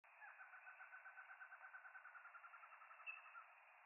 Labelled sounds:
Collared Antshrike (Thamnophilus bernardi)
- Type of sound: song
- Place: Loja, Ecuador
- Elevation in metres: 480
- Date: 2013-10-22 10:00